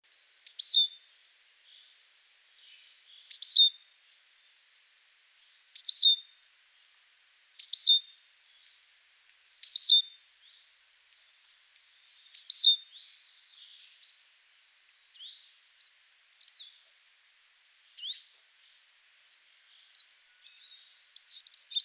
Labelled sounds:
Eurasian Siskin (Spinus spinus)
- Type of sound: aberrant, song
- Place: Leoncin, Poland
- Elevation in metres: 90
- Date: 2014-04-03 16:00
- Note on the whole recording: Unusual song